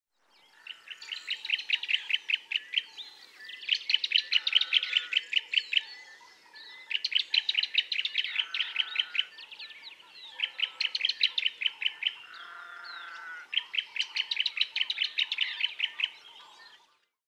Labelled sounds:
Bar-throated Apalis (Apalis thoracica)
- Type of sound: song
- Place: South of Swellendam, Western Cape, South Africa
- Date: 2017-09-27 07:30